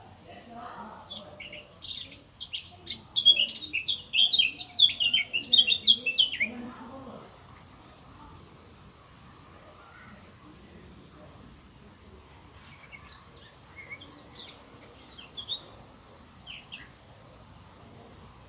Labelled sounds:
Eurasian Blackcap (Sylvia atricapilla)
- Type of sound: song